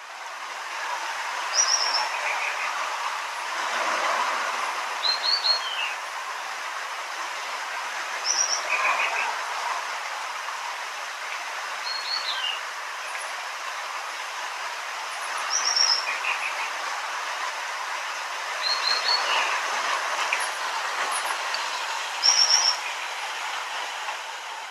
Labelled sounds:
African Grey Flycatcher (Melaenornis microrhynchus)
- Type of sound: song